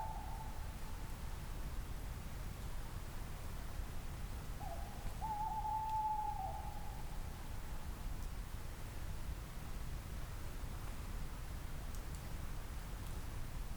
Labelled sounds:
Tawny Owl (Strix aluco)
- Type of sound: song